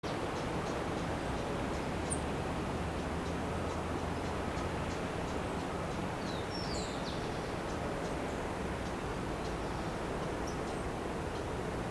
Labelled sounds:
Black-bellied Hummingbird (Eupherusa nigriventris)
- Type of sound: call
- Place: Poás Volcano National Park, Poás, Alajuela, Costa Rica
- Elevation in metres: 2500
- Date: 2017-01-13 08:30